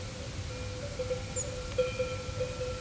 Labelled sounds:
European Robin (Erithacus rubecula)
- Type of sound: nocturnal flight call
- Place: Sare, Pyrénées-Atlantiques, Nouvelle-Aquitaine, France
- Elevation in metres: 440
- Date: 2021-08-24 01:08